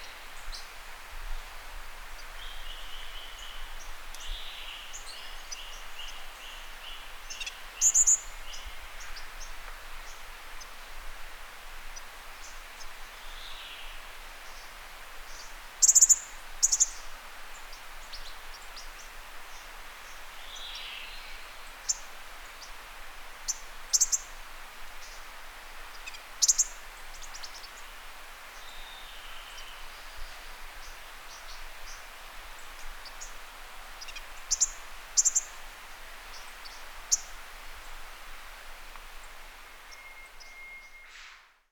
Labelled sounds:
Atherton Scrubwren (Sericornis keri)
- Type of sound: call